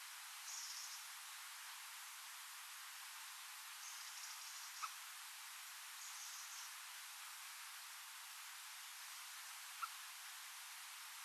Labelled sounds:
European Robin (Erithacus rubecula)
- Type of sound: call